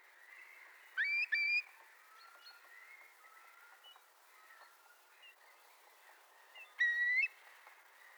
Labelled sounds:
Eurasian Curlew (Numenius arquata)
- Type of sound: call
- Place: Krondiket, Falun, Sweden
- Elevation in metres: 180
- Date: 1979-05-07 05:30